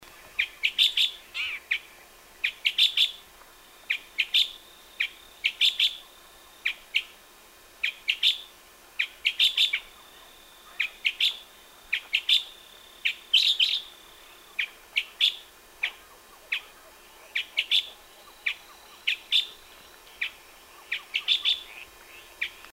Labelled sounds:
Malagasy Bulbul (Hypsipetes madagascariensis)
- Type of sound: song
- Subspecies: madagascariensis
- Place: Isalo National Park, Isalo, Madagascar
- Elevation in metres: 800
- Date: 2013-11-09 06:00